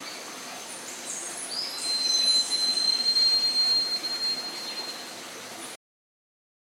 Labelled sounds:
Great Black Hawk (Buteogallus urubitinga)
- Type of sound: call
- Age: juvenile
- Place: Main Ridge Forest, Trinidad & Tobago
- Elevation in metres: 500
- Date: 2013-05-07 09:00
- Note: distant call